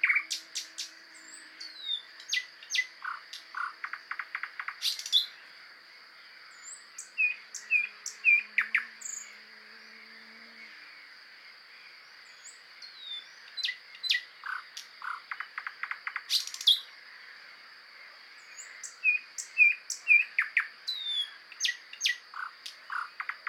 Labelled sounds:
Thrush Nightingale (Luscinia luscinia)
- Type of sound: song